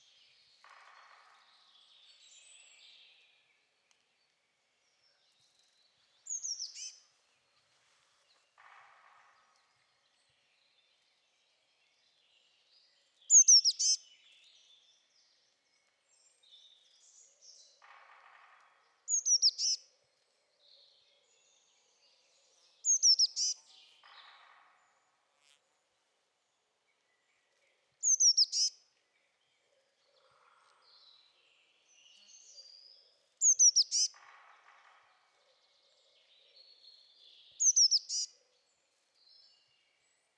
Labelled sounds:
Eurasian Blue Tit (Cyanistes caeruleus)
- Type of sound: call